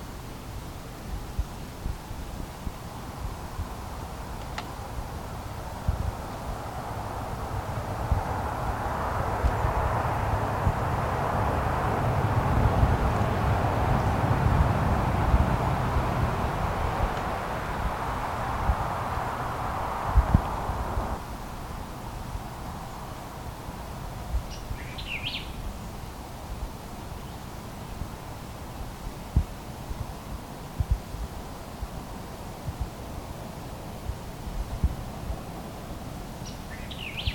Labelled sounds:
White-eyed Vireo (Vireo griseus)
- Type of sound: song